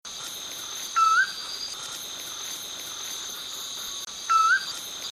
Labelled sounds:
Short-tailed Nighthawk (Lurocalis semitorquatus)
- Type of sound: flight call
- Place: Viçosa, Minas Gerais, Brazil
- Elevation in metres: 800
- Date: 2012-12-04 20:00